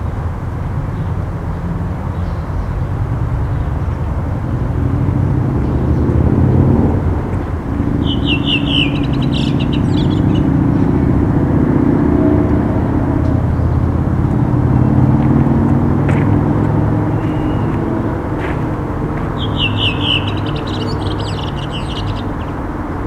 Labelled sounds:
Redwing (Turdus iliacus)
- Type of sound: song